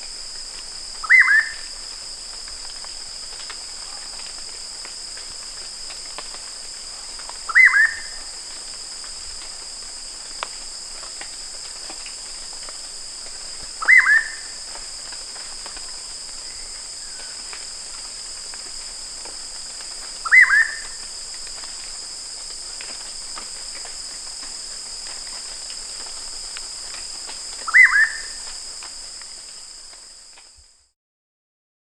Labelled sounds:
Bar-bellied Pitta (Hydrornis elliotii)
- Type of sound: song